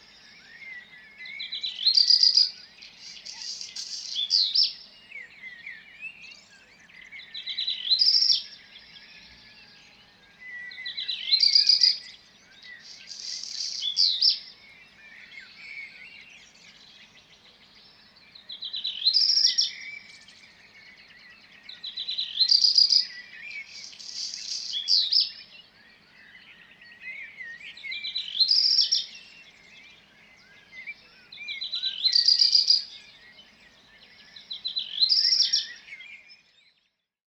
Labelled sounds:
Black Redstart (Phoenicurus ochruros)
- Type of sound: song